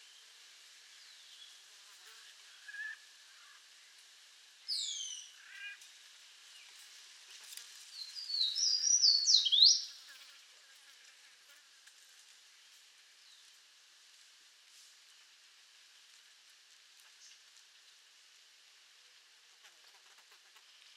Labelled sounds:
Fan-tailed Warbler (Basileuterus lachrymosus)
- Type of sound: song